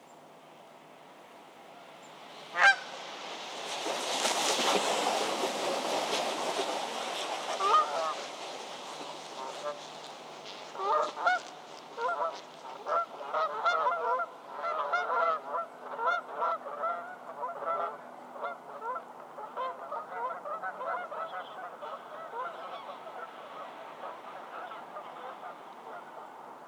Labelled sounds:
Canada Goose (Branta canadensis)
- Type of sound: flight call
- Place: Umeå stad, Västerbottens län, Sweden
- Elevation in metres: 10
- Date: 2018-08-14 18:00